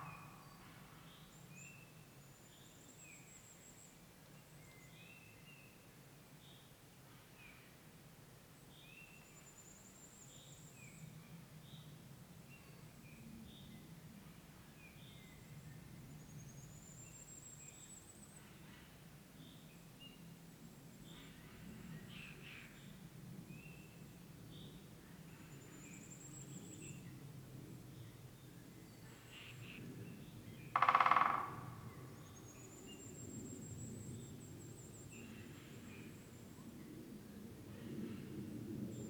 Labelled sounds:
Great Spotted Woodpecker (Dendrocopos major)
- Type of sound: drumming